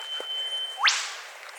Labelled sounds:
Eastern Whipbird (Psophodes olivaceus)
- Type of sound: call
- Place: Sherbrooke Forest, Yarra Ranges, Victoria, Australia
- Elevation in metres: 500
- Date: 2015-08-08 09:30